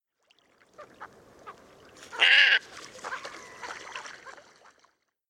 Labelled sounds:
Little Egret (Egretta garzetta)
- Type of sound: flight call
- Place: El Baix Ebre (near L'Ampolla), Tarragona, Catalunya, Spain
- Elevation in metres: 0
- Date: 2020-01-11 09:00
- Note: A single call from a bird which alighted and moved a few metres along a stretch of coast